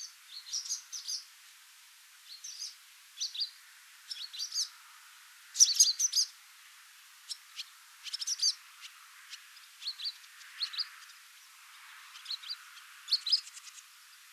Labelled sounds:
Barn Swallow (Hirundo rustica)
- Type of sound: flight call